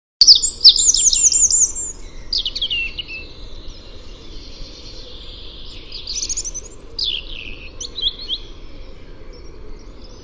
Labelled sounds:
Eurasian Wren (Troglodytes troglodytes)
- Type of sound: song
- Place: Aasmyra, Aas, Akershus, Norway
- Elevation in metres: 70
- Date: 2007-05-14